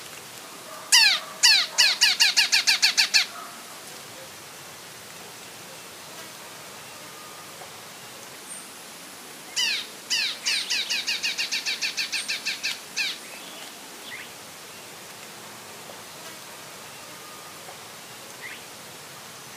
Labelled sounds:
Grey-hooded Flycatcher (Mionectes rufiventris)
- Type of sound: song
- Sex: male
- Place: Belo Horizonte, Minas Gerais, Brazil
- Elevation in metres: 0
- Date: 2015-09-11 10:02